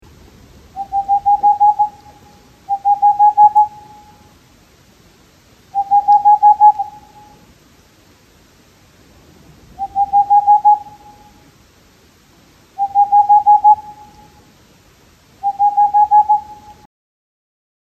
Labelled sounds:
Boreal Owl (Aegolius funereus)
- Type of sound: song
- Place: Styggkärrets Naturreservat, Sweden
- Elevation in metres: 70
- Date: 2022-03-05 18:40